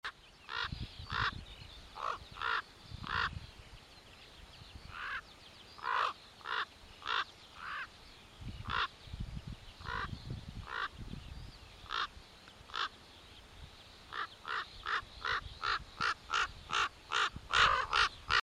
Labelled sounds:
Northern Raven (Corvus corax)
- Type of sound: call
- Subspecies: corax
- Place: Toky, Pidvolochys'kyi district, Ternopil's'ka oblast, Ukraine
- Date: 2015-06-01